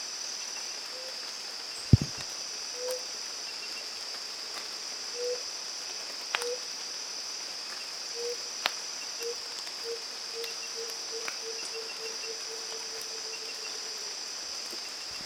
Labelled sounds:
Blue-headed Wood Dove (Turtur brehmeri)
- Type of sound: song
- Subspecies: infelix
- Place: Ankasa NP Ghana, Ghana
- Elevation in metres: 20
- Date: 2021-11-08 06:30